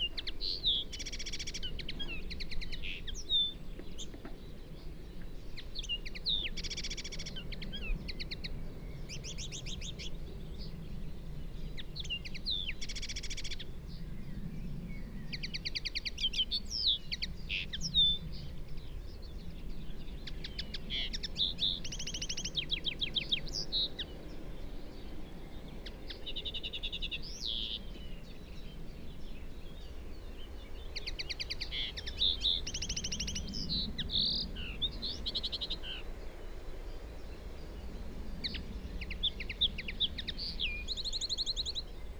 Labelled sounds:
Common Linnet (Linaria cannabina)
- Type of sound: song